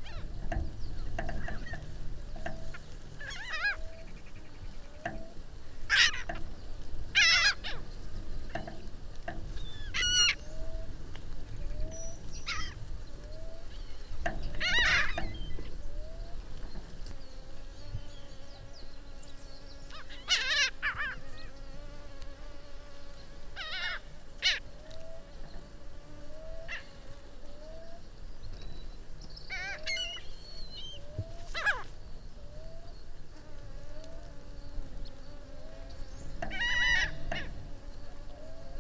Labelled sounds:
Laughing Gull (Leucophaeus atricilla)
- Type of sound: flight call